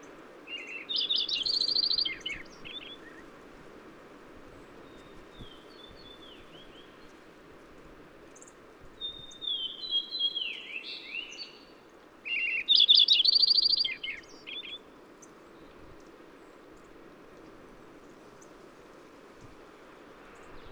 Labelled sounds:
Lincoln's Sparrow (Melospiza lincolnii)
- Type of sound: song